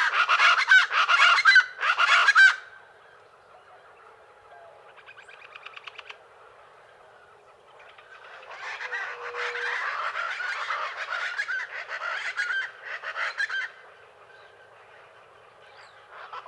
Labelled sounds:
Plain Chachalaca (Ortalis vetula)